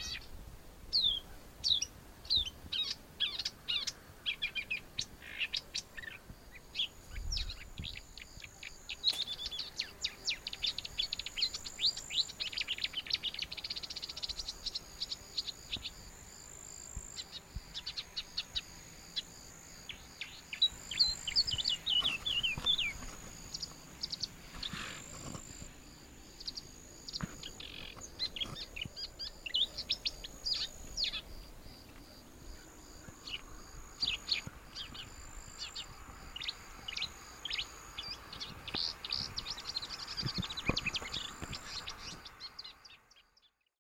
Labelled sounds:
Marsh Warbler (Acrocephalus palustris)
- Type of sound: song